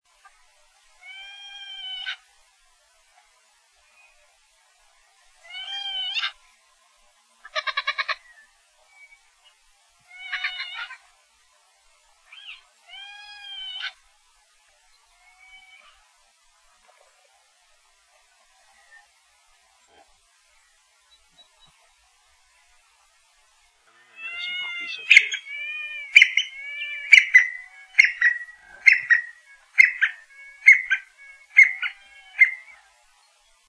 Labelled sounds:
Great Rufous Woodcreeper (Xiphocolaptes major)
- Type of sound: call, song
- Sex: female, male
- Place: Presidente Hayes, -22.34, -59.36, Paraguay
- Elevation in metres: 120
- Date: 2001-08-21 07:00
- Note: Vocalizations of male and female woodcreepers ending in a duet